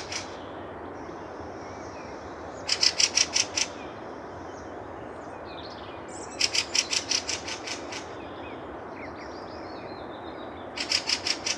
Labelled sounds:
Fieldfare (Turdus pilaris)
- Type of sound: call